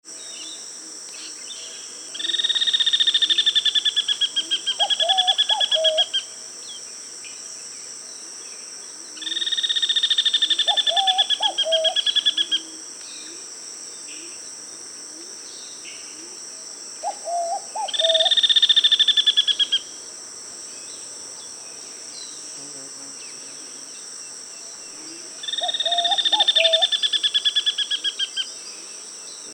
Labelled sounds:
Forest Kingfisher (Todiramphus macleayii)
- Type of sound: call
- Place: Kingfisher Park Julatten, Atherton Tableland Qld, Australia
- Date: 2011-12-24 06:53